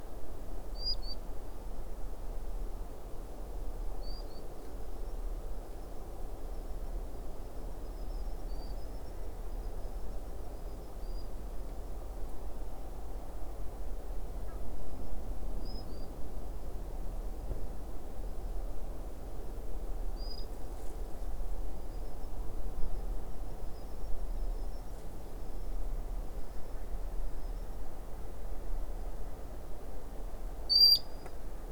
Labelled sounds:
Common Sandpiper (Actitis hypoleucos)
- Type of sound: nocturnal flight call
- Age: adult
- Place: Kristinelund, Mörbylånga Municipality, Kalmar län, Sweden
- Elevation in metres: 20
- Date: 2022-05-13 02:22